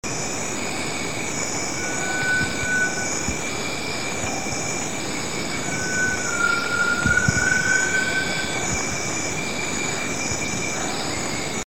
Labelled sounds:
Variegated Tinamou (Crypturellus variegatus)
- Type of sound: song
- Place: Madre Selva II, Rio Orosa, Loreto, Peru
- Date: 1996-08-16